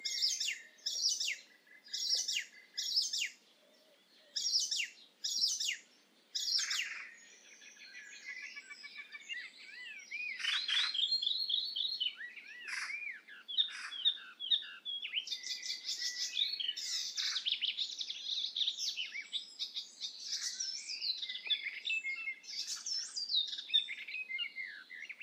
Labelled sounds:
Icterine Warbler (Hippolais icterina)
- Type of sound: song
- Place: Oder-Spree (near Storkow (Mark)), Brandenburg, Germany
- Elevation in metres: 40
- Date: 2020-06-06 04:44